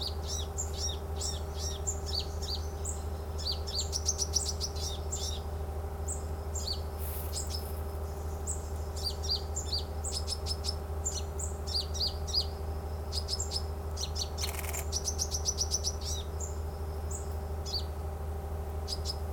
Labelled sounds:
Van Hasselt's Sunbird (Leptocoma brasiliana)
- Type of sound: call